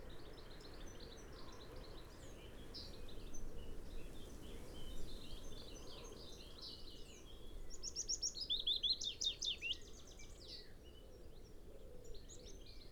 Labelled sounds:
Willow Warbler (Phylloscopus trochilus)
- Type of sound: song